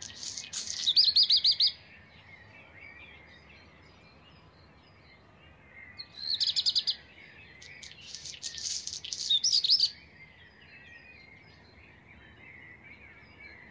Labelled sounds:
Black Redstart (Phoenicurus ochruros)
- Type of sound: song